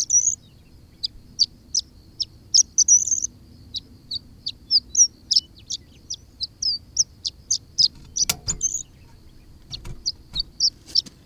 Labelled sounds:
Horned Lark (Eremophila alpestris)
- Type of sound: song